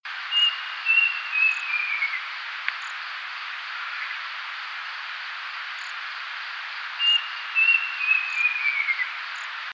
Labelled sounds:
Plaintive Cuckoo (Cacomantis merulinus)
- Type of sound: song
- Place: Poring Hot Springs, Sabah, Malaysia
- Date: 2019-02-28 05:47